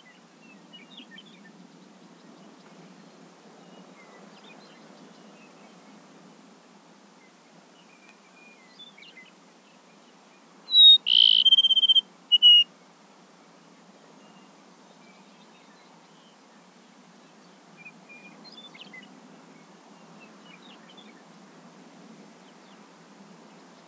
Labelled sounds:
Cassin's Sparrow (Peucaea cassinii)
- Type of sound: song